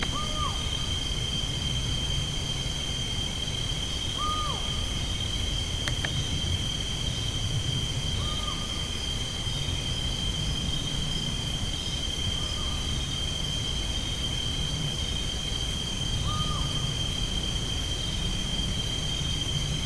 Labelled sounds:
Collared Forest Falcon (Micrastur semitorquatus)
- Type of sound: call
- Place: Siderópolis, Santa Catarina state, Brazil
- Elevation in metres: 180
- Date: 2014-08-10 18:00